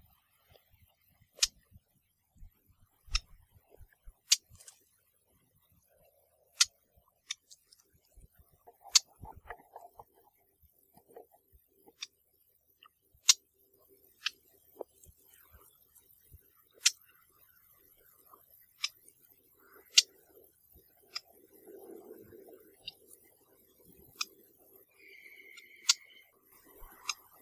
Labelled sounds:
Sedge Warbler (Acrocephalus schoenobaenus)
- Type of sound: call